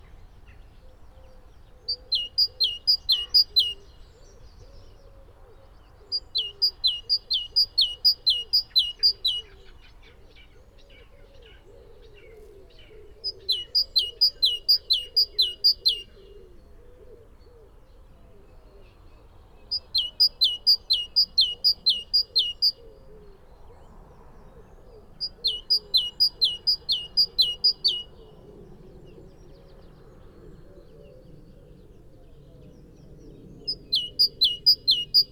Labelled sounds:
Great Tit (Parus major)
- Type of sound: song
- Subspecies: newtoni
- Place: Ryedale District, (near Helperthorpe), North Yorkshire, England, United Kingdom
- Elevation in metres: 80
- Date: 2019-03-18 04:56